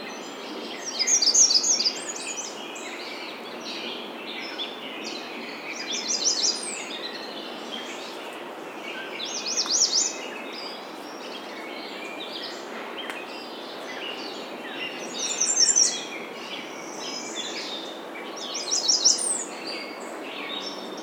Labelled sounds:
American Redstart (Setophaga ruticilla)
- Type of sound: song